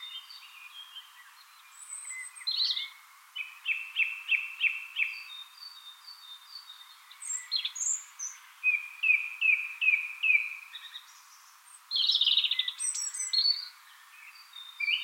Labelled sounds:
Song Thrush (Turdus philomelos)
- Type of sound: song